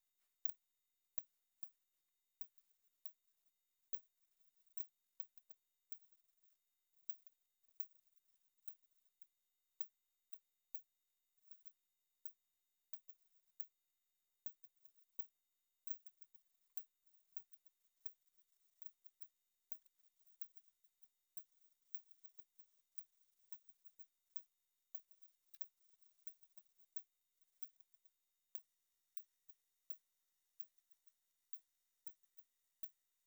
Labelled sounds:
Long-tailed Speckled Bush-cricket (Leptophyes laticauda)
- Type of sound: calling song
- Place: Arrondissement de Nice (near Saint-Martin-Vésubie), Alpes-Maritimes, Provence-Alpes-Côte d'Azur, France
- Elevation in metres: 1100
- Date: 2022-08-26 17:30